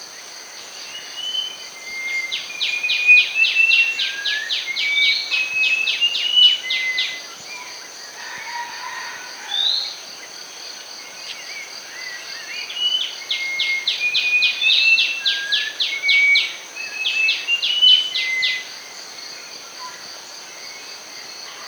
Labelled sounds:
Sooty-capped Babbler (Malacopteron affine)
- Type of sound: call, duet, song
- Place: Canopy walkway trail, Taman Nagara, Pahang, Malaysia
- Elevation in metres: 110
- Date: 1984-05-03 07:15
- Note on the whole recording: A few birds in small trees at primary forest edge above Tembeling River